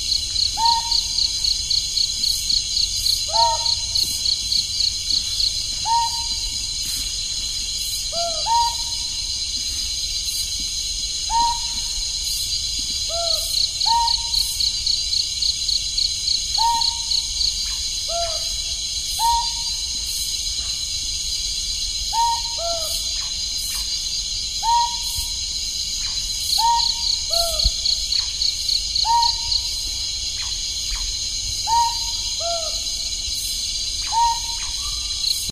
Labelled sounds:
Little Sumba Hawk-Owl (Ninox sumbaensis)
- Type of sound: song